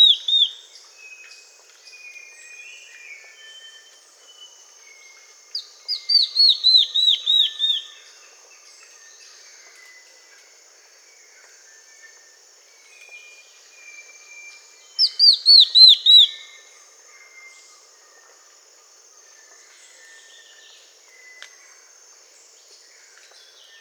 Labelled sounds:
Short-billed Leaftosser (Sclerurus rufigularis)
- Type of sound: song